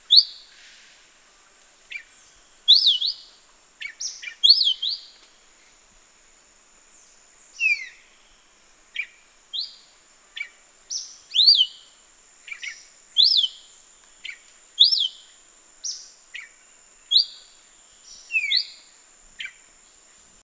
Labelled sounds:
Epaulet Oriole (Icterus cayanensis)
- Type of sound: song